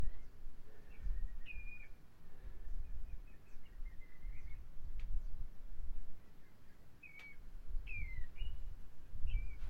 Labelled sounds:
Common Redshank (Tringa totanus)
- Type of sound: nocturnal flight call
- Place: Vila Franca de Xira, Vila Franca de Xira, Lisbon, Portugal
- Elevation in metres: 0
- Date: 2020-03-04 02:00